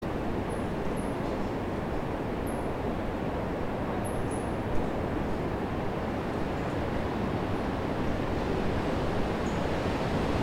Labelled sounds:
Chestnut-capped Brushfinch (Arremon brunneinucha)
- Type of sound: call
- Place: Reserva Curi-cancha, Costa Rica
- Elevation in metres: 1400
- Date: 2017-01-15 08:00